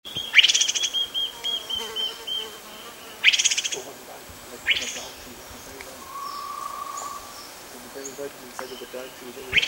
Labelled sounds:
Slender-billed Scimitar Babbler (Pomatorhinus superciliaris)
- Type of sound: alarm call
- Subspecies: intextus
- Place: Mount Victoria, Myanmar
- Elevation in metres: 2800
- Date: 2013-11-17 10:00